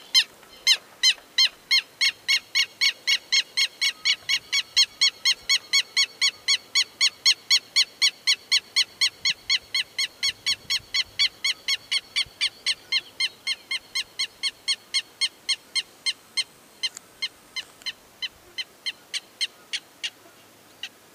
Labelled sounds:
Southern Lapwing (Vanellus chilensis)
- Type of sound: alarm call, duet
- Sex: female, male
- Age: adult
- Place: Rey Zamuro, San Martin, Meta, Colombia
- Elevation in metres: 248
- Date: 2022-03-13 15:57